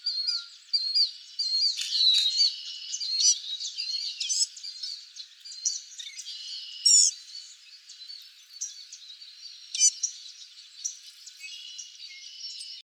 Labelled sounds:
Blue-grey Gnatcatcher (Polioptila caerulea)